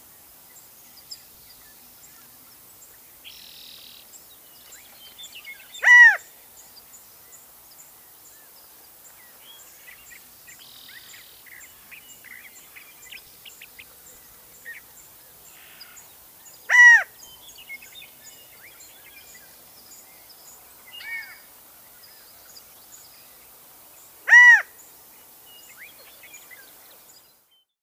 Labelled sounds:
California Quail (Callipepla californica)
- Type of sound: song